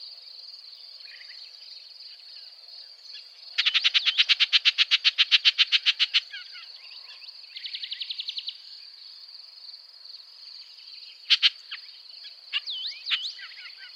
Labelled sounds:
Bullock's Oriole (Icterus bullockii)